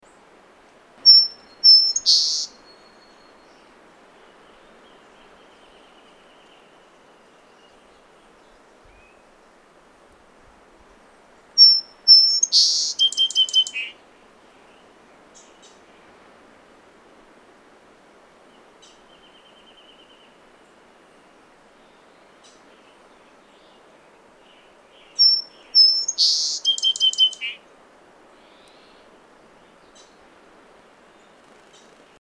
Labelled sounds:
Song Sparrow (Melospiza melodia)
- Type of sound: song
- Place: Andrew Molera Park (near Big Sur), Monterey County, California, United States
- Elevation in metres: 30
- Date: 2015-05-18 06:10